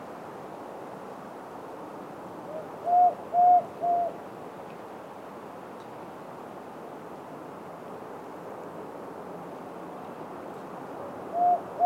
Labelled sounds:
Bare-shanked Screech Owl (Megascops clarkii)
- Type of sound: song